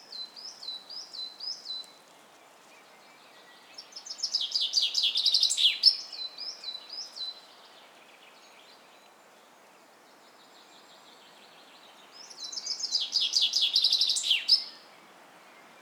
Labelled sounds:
Common Chaffinch (Fringilla coelebs)